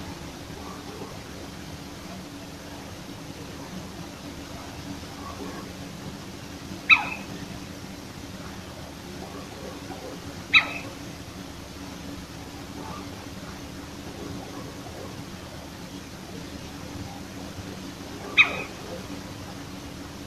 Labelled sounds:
Little Owl (Athene noctua)
- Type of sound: call